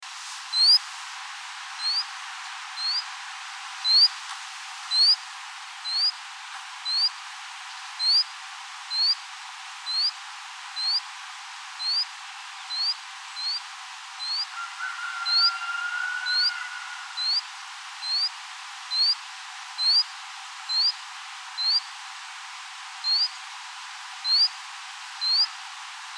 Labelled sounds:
Plumbeous Water Redstart (Phoenicurus fuliginosus)
- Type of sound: call
- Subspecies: fuliginosus
- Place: Jinyinpu of Bamianshan NR, Chenzhou Shi, Hunan Sheng, China
- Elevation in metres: 1000
- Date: 2014-05-04 07:00